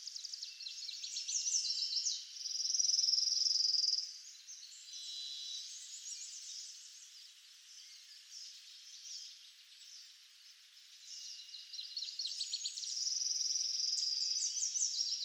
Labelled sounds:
Orange-crowned Warbler (Leiothlypis celata)
- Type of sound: song